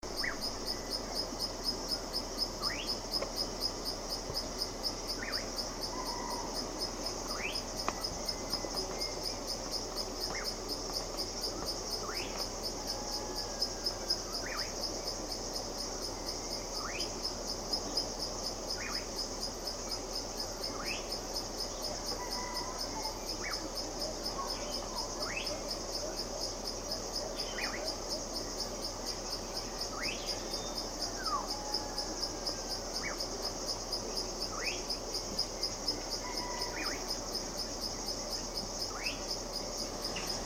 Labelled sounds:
Northern Variable Pitohui (Pitohui kirhocephalus)
- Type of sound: call
- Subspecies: senex
- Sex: male
- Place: Karawari Lodge, East Sepik Province, Papua New Guinea
- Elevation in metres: 50
- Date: 2017-09-30 05:30
- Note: Dawn calls for Northern Variable at Karawari Lodge, race presumed to be senex, has an obvious grey head